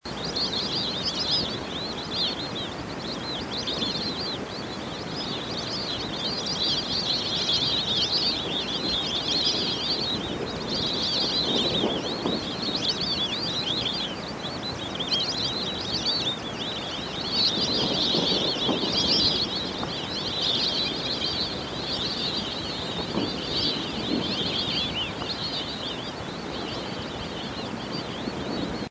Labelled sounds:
White-faced Whistling Duck (Dendrocygna viduata)
- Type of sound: song
- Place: Fazenda Casa de Campo, Itambé, State of Pernambuco, Brazil
- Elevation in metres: 50
- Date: 2004-11-26 07:15
- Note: several individuals overflying a pond